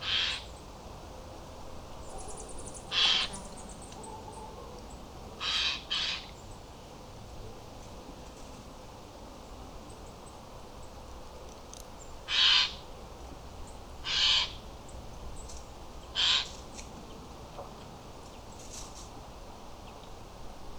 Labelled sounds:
Eurasian Jay (Garrulus glandarius)